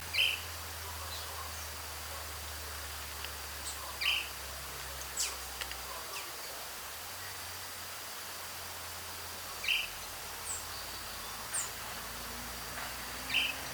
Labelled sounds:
Short-crested Flycatcher (Myiarchus ferox)
- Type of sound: call
- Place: Belo Vale, Minas Gerais, Brazil
- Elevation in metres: 800
- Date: 2013-04-24 13:53